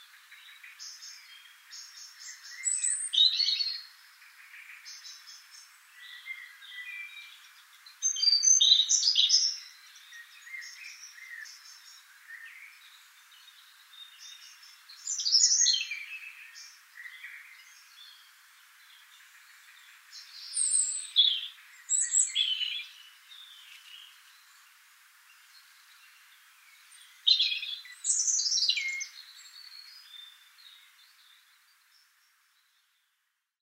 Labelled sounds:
European Robin (Erithacus rubecula)
- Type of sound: song